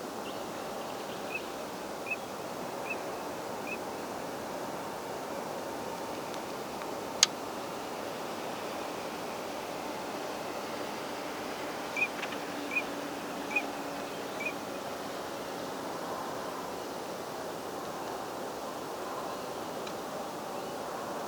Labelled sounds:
Eurasian Teal (Anas crecca)
- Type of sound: nocturnal flight call